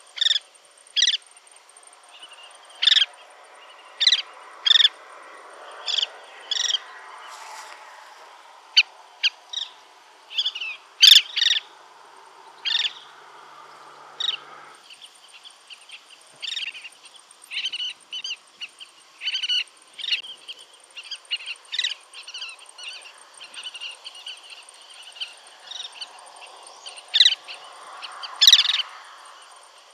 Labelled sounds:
Collared Pratincole (Glareola pratincola)
- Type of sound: call, flight call
- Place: Arles, Bouches-du-Rhône, Provence-Alpes-Côte d'Azur, France
- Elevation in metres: 0
- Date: 2017-07-09 16:00